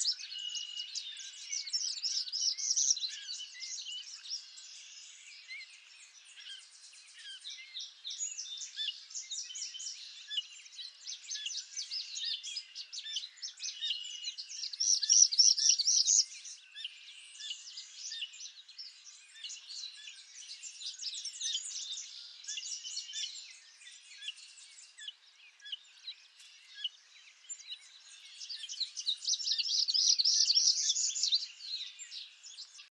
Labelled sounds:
Northern Parula (Setophaga americana)
- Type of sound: song